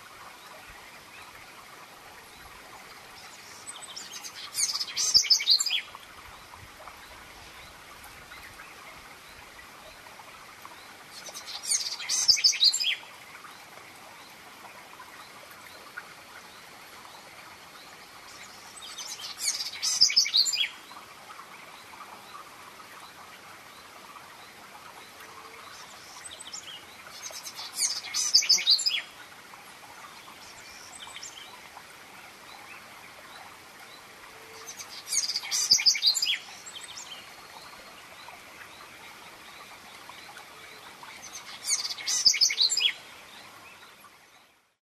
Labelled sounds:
House Wren (Troglodytes aedon)
- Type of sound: song